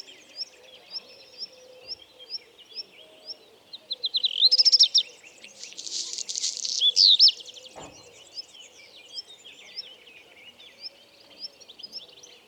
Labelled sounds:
Black Redstart (Phoenicurus ochruros)
- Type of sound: song